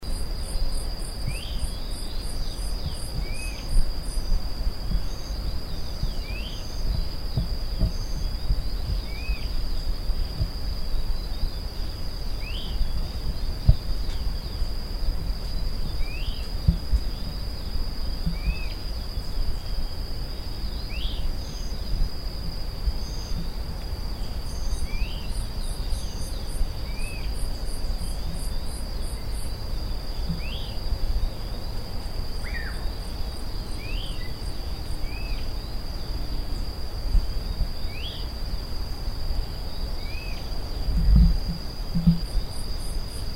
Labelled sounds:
Fuscous Flycatcher (Cnemotriccus fuscatus)
- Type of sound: song, moorning song
- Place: Porto Ferreira, São Paulo, Brazil
- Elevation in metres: 600
- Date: 2010-11-08 04:30